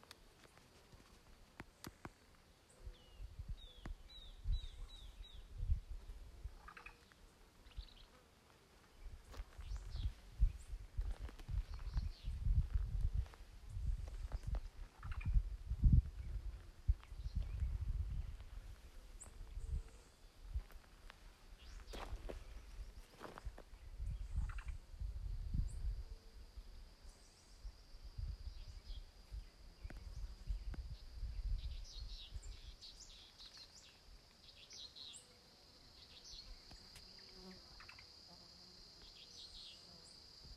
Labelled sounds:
Black-billed Cuckoo (Coccyzus erythropthalmus)